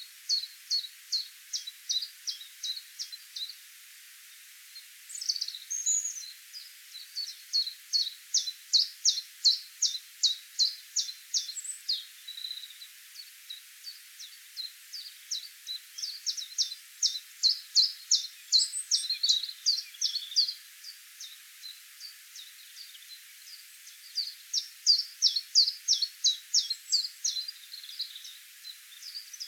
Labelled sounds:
Common Chiffchaff (Phylloscopus collybita)
- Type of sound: song